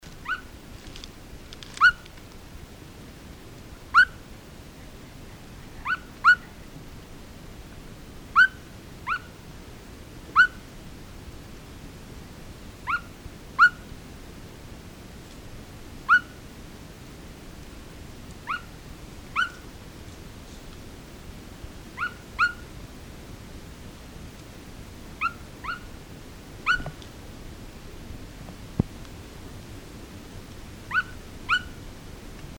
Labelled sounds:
Blackish Tapaculo (Scytalopus latrans)
- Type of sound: call
- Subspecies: latrans
- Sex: male
- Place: Imbabura: 10 km NW Cuellaje, Cord. de Toisan, Ecuador
- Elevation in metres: 3050
- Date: 1991-09-14 06:33